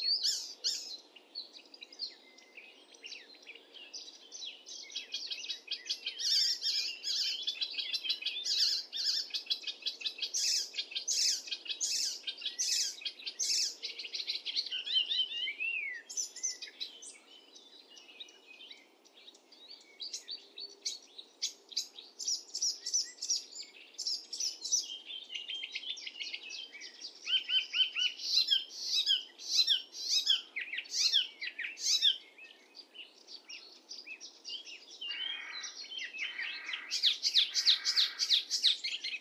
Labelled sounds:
Icterine Warbler (Hippolais icterina)
- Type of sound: song